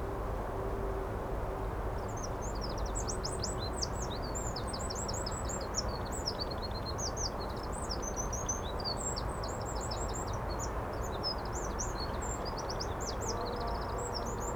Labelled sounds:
Eurasian Wren (Troglodytes troglodytes)
- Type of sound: song